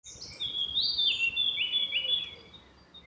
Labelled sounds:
Eurasian Blackcap (Sylvia atricapilla)
- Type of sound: song
- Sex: male
- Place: Tenero, Locarno, Ticino, Switzerland
- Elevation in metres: 190
- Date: 2017-05-30 10:00